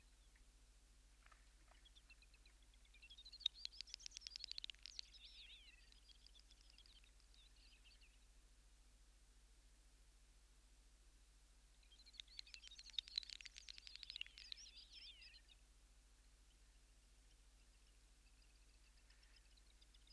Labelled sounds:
Great Snipe (Gallinago media)